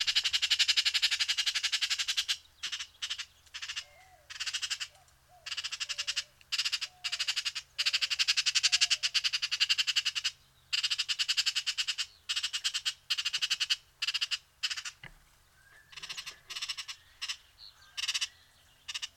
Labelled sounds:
Streak-backed Oriole (Icterus pustulatus)
- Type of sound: call
- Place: Ahome, Sinaloa, Mexico
- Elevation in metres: 50
- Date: 2020-03-14 09:30
- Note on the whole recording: wildtronics mono amplified , DR05 tascam audacity normalized -10 db